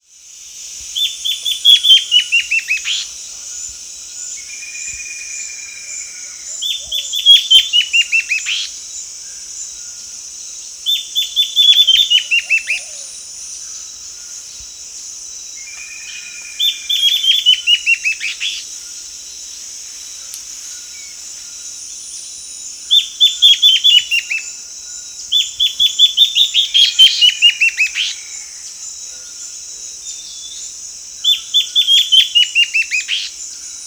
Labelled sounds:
Guianan Warbling Antbird (Hypocnemis cantator)
- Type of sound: song
- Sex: female, male
- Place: Ramal Pau de Rosa, Manaus, Amazonas, Brazil
- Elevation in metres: 90
- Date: 2019-03-23 08:00
- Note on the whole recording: Male and female duetting